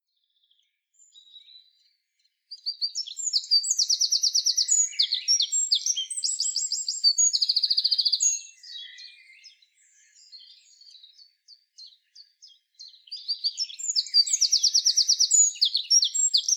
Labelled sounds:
Eurasian Wren (Troglodytes troglodytes)
- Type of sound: song
- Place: Essen-Werden, Ruhrgebiet, Nordrhein-Westfalen, Germany
- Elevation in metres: 80
- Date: 2015-06-07 05:29